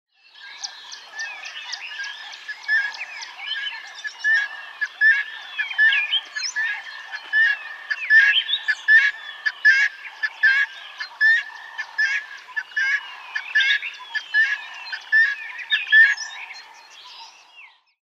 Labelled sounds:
Helmeted Guineafowl (Numida meleagris)
- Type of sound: song
- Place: Bontebok National Park, Swellendam, Western Cape, South Africa
- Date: 2017-09-29 09:00